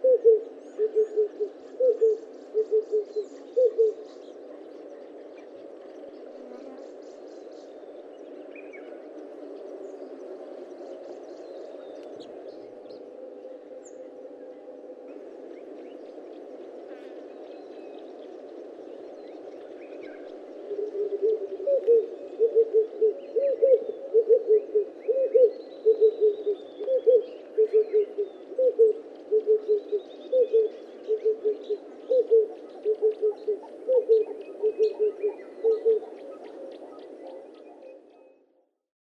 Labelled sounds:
Red-eyed Dove (Streptopelia semitorquata)
- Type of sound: song